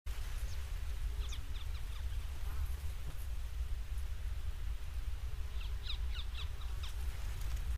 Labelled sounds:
Montagu's Harrier (Circus pygargus)
- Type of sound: call
- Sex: female, male
- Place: Sierra Norte de Sevilla (near Gerena), Sevilla, Andalucía, Spain
- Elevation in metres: 60
- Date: 2017-04-06